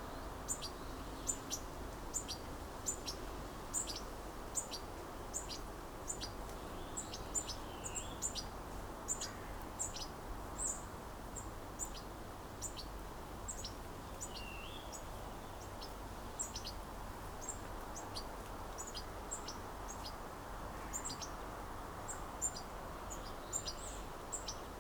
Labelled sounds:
European Goldfinch (Carduelis carduelis)